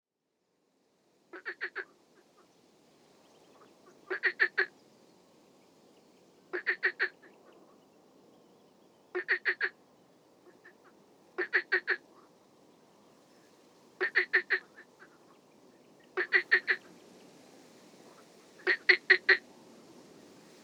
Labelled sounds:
Balkan frog (Pelophylax kurtmuelleri)
- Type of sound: advertisement call
- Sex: male
- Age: adult
- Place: Daviaud - Lim023 - Fauquerie, France
- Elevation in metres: 0
- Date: 2023-04-20 09:39